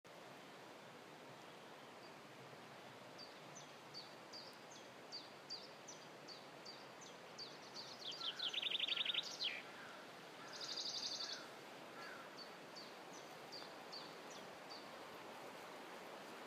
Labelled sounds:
Western Bonelli's Warbler (Phylloscopus bonelli)
- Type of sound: song
- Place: Étalle, Luxembourg, Wallonie, Belgium
- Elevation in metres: 340
- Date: 2017-06-07 13:30